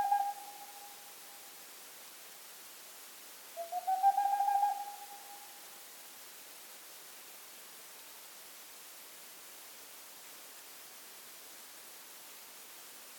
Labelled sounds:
Boreal Owl (Aegolius funereus)
- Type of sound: song